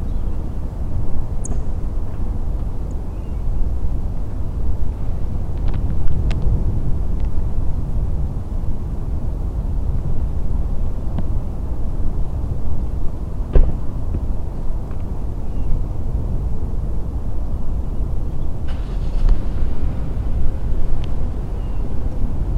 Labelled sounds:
European Golden Plover (Pluvialis apricaria)
- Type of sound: nocturnal flight call